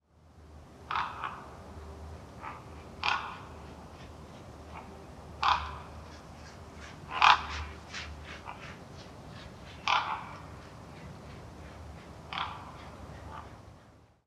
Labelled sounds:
Northern Raven (Corvus corax)
- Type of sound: call
- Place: Bådahällan, Umeå Municipality, Västerbotten County, Sweden
- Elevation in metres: 0
- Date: 2023-02-05 15:00